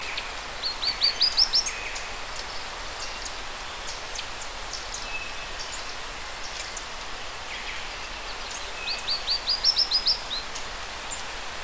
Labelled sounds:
Tropical Gnatcatcher (Polioptila plumbea)
- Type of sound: song
- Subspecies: atricapilla
- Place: West of Jeremoabo, Bahia, Brazil
- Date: 2004-01-24 17:00
- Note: ID certainty 80%. (Archiv. tape 301 side A track 6 seq. B)